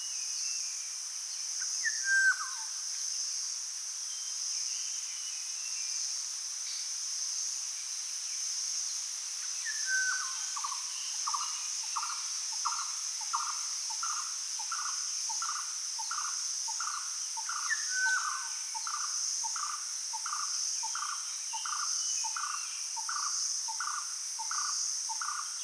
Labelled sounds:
Slender-billed Oriole (Oriolus tenuirostris)
- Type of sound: song